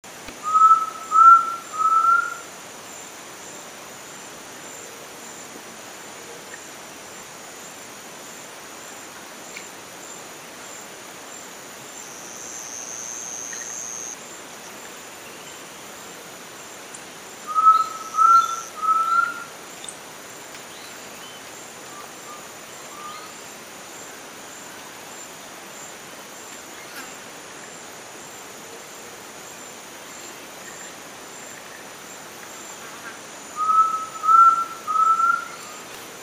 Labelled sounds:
Undulated Tinamou (Crypturellus undulatus)
- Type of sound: song
- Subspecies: vermiculatus
- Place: Fundação Bradesco, Formoso do Araguaia, Tocantins, Brazil
- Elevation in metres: 200
- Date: 2018-10-27 17:45